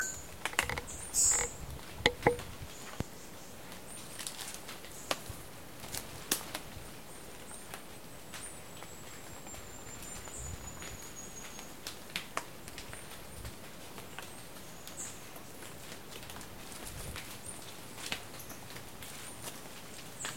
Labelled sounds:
Black Solitaire (Entomodestes coracinus)
- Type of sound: alarm call and song
- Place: San Francisco - Montaña entre Mashpi - Pachijal 0°6'42.66''N 78°54'9.85''O, Ecuador
- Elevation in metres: 1200
- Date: 2012-07-04 11:22